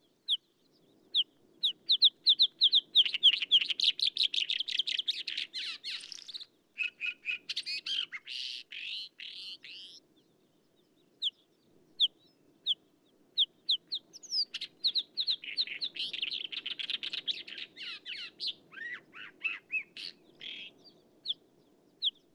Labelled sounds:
Isabelline Wheatear (Oenanthe isabellina)